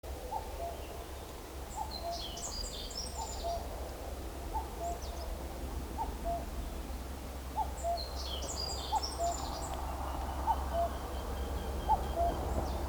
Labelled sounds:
Black-faced Bunting (Emberiza spodocephala)
- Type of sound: song
- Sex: male
- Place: Khasanskiy rayon, Primorskiy kray, Russian Federation
- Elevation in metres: 130
- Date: 2015-05-27 08:30